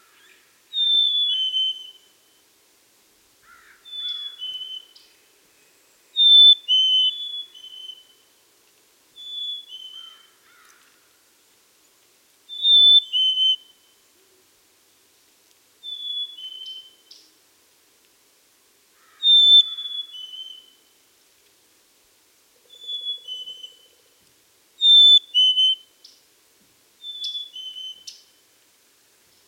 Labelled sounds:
Black-capped Chickadee (Poecile atricapillus)